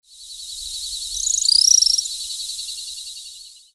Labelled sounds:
Cattle Tyrant (Machetornis rixosa)
- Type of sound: song
- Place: Perdices, Gualeguaychu, Entre Rios, Argentina
- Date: 2001-02-12